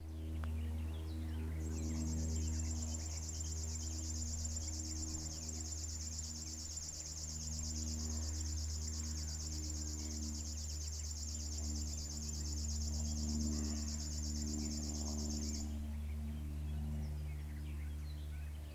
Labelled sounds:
River Warbler (Locustella fluviatilis)
- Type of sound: song
- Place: Greifswald, Mecklenburg-Vorpommern, Germany
- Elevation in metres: 0
- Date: 2015-05-24 16:00